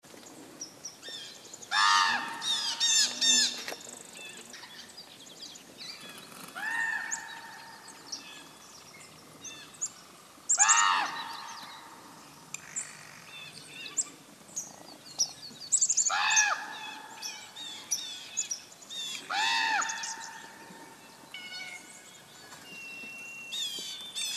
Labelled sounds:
Northern Raven (Corvus corax)
- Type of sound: call, flight call
- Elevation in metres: 500
- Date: 2012-07-15 08:00
- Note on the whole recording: It was an early morning recording where lots of species were singing. In the recording you can hear Blue Jays, white-throated Sparrow, Red-breasted Nuthatch, Winter Wren, Black-capped chickadees among other creatures